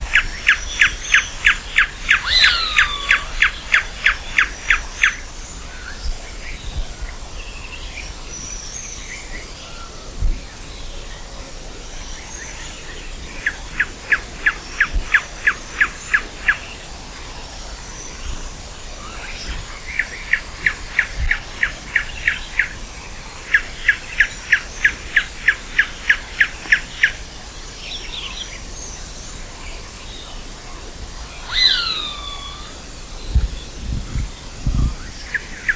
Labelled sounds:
Southern White-fringed Antwren (Formicivora grisea)
- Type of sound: call
- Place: Morro Vermelho, Nísia Floresta, Rio Grande do Norte, Brazil
- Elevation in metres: 70
- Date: 2004-11-17 06:00